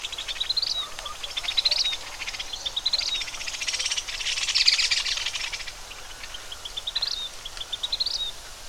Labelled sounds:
Vermilion Flycatcher (Pyrocephalus obscurus)
- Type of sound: song
- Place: Monte Alban, Oaxaca 1500 -, Mexico
- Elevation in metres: 1600
- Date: 2001-03-13 06:30